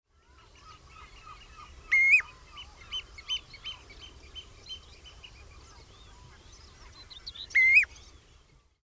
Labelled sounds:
Common Ringed Plover (Charadrius hiaticula)
- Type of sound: call
- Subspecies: hiaticula
- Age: adult
- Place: Hallands Väderö, Sweden
- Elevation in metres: 20
- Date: 2020-06-18 07:00
- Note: Calling twice